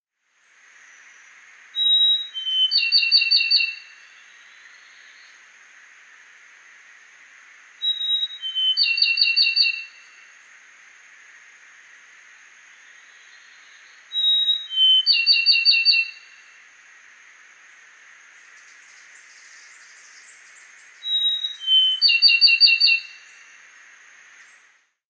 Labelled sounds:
Chestnut-breasted Wren (Cyphorhinus thoracicus)
- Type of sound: song
- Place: San Pedro area, Cuzco, Peru
- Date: 2009-07-30 09:00
- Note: ID certainty 100%. (Archiv. tape 547 side A track 5 seq. A)